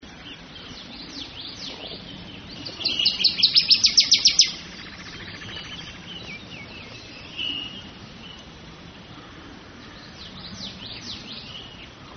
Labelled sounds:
Northern Waterthrush (Parkesia noveboracensis)
- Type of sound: song
- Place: Lexington, MO, United States
- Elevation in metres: 250
- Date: 2004-05-05 07:00